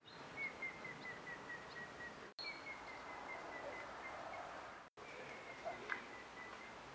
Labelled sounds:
Grey-headed Woodpecker (Picus canus)
- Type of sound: song
- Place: Molveno, Provincia di Trento, Trentino-Alto Adige, Italy
- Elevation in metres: 850
- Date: 2019-09-13 19:58